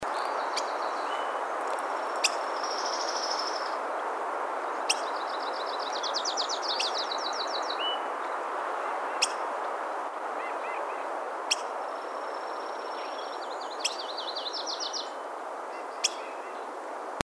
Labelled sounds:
Black-headed Grosbeak (Pheucticus melanocephalus)
- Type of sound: call
- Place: N side Mt Livermore, Davis Mts, TX, United States
- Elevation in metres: 1900
- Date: 2008-04-30 09:35